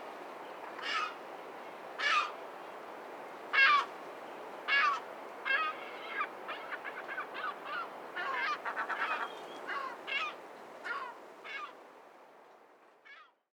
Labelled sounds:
Kelp Gull (Larus dominicanus)
- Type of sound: call